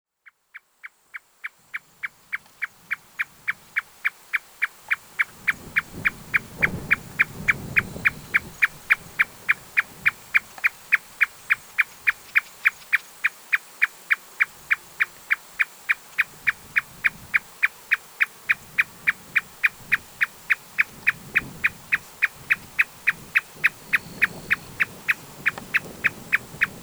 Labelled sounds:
Marsh Tapaculo (Scytalopus iraiensis)
- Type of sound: canto
- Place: Beira da estrada, Brazil
- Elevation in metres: 1310
- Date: 2018-04-09 11:35